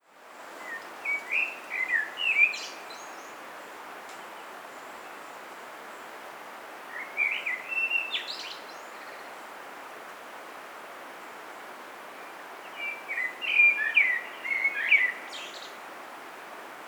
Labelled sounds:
Common Blackbird (Turdus merula)
- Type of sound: song
- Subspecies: cabrerae
- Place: Madeira, Madeira, Portugal
- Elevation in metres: 550
- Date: 2016-05-02 18:00